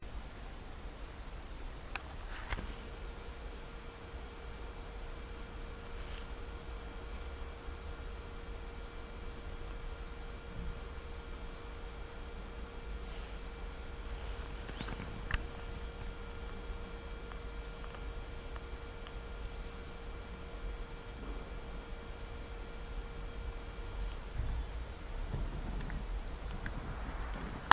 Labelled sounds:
Great Tit (Parus major)
- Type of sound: call
- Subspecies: major
- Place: Gmina Kęty (near Kęty), Powiat oświęcimski, Małopolskie, Poland
- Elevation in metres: 280
- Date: 2022-01-12 12:05